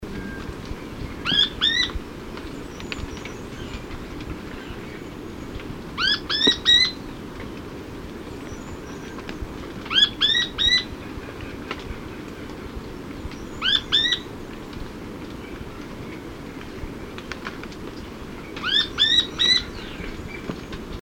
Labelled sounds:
Rufous Spinetail (Synallaxis unirufa)
- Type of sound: song
- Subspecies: unirufa
- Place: Napo: pass of Cord. de los Guacamayos, Ecuador
- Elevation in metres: 2300
- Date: 1991-12-18 07:22